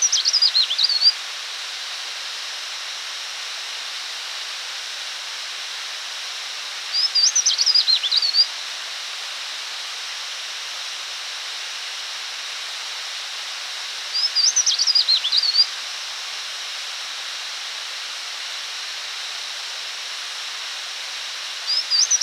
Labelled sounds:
Scaly-breasted Cupwing (Pnoepyga albiventer)
- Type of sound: song